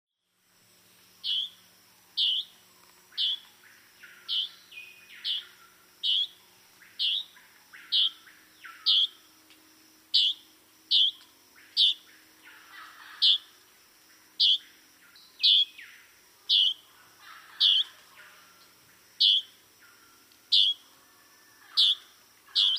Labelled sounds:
Rose-breasted Chat (Granatellus pelzelni)
- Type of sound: call
- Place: Matraca trail, Inirida, Guainia, Colombia
- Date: 2021-11-21 07:30